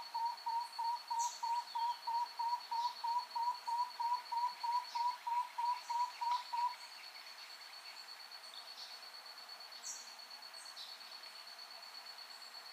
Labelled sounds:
Spotted Bamboowren (Psilorhamphus guttatus)
- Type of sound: song